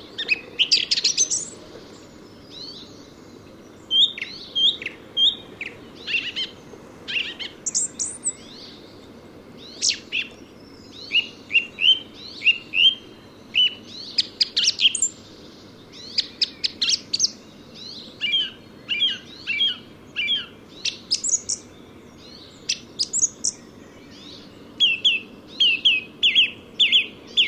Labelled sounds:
Song Thrush (Turdus philomelos)
- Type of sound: song